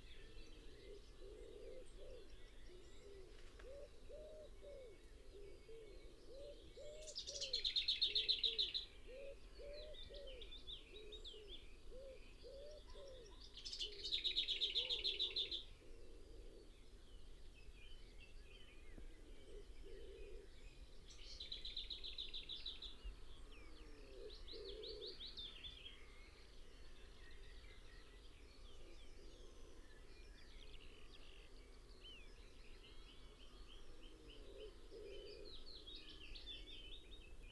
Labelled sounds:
Lesser Whitethroat (Curruca curruca)
- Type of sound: song